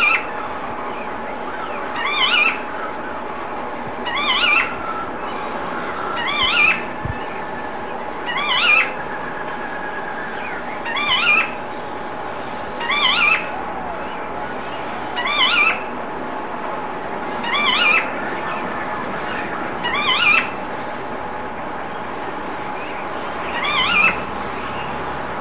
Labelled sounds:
Spectacled Thrush (Turdus nudigenis)
- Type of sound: call